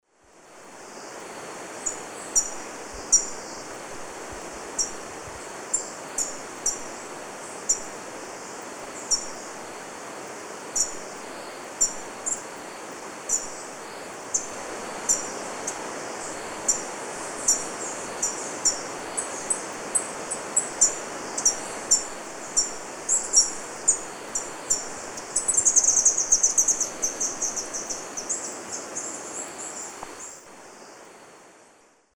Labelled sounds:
Golden-eared Tanager (Tangara chrysotis)
- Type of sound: call
- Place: Napo: Cascada San Rafael ('Coca Falls'), Ecuador
- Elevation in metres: 1200
- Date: 1998-08-07